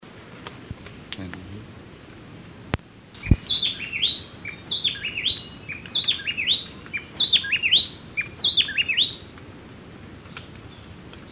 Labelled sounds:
Grey-breasted Wood Wren (Henicorhina leucophrys)
- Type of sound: song
- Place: Carchi: Loma Laurel, Ecuador
- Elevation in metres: 2350
- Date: 1990-11-19